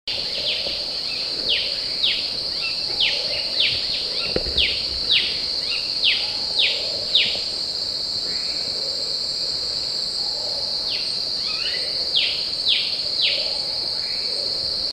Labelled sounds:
Yellow-green Grosbeak (Caryothraustes canadensis)
- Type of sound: song
- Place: Bosque Camino A Puerto Arturo - Solano, Caqueta, Colombia
- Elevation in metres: 240
- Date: 2022-02-21 15:30